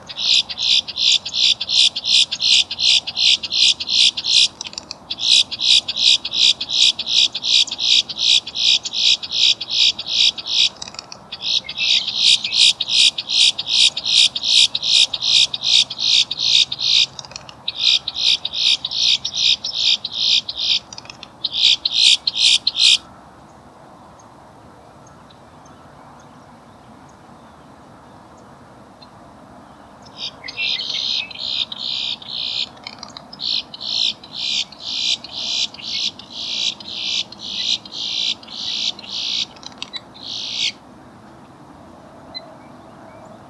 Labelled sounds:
Boat-tailed Grackle (Quiscalus major)
- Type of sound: call
- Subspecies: westoni
- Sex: male
- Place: Circle B Bar Reserve, Lakeland, Polk County, Florida, United States
- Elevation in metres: 30
- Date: 2017-01-11 08:30
- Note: Natural vocalizations of two male grackles Recorded using Nokia Lumia 635 with Audio Recorder HiFi app; edited with Audacity: high-pass filter, noise reduction, and volume amplification